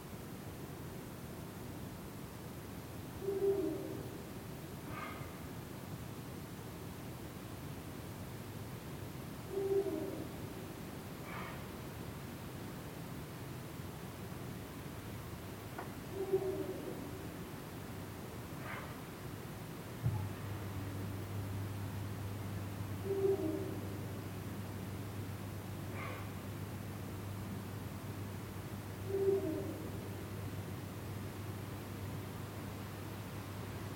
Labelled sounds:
Eurasian Eagle-Owl (Bubo bubo)